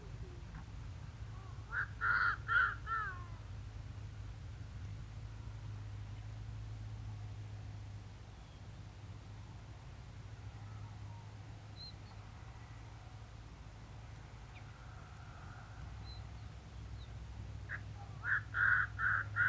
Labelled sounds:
Slender-billed Gull (Chroicocephalus genei)
- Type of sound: call
- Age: adult
- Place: Quelfes, Olhão, Faro, Portugal
- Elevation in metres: 0
- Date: 2020-08-30 10:00